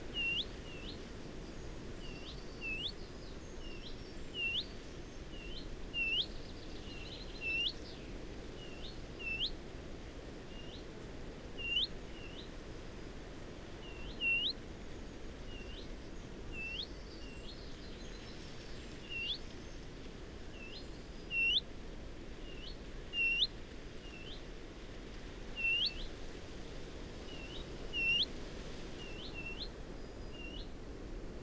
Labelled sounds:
Willow Warbler (Phylloscopus trochilus)
- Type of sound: call